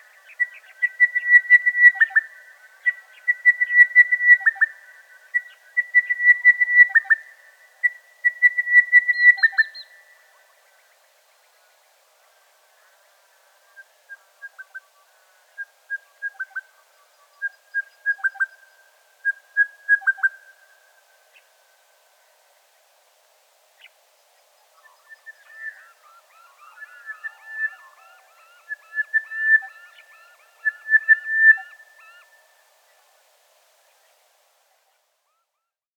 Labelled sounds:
Crested Bellbird (Oreoica gutturalis)
- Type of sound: song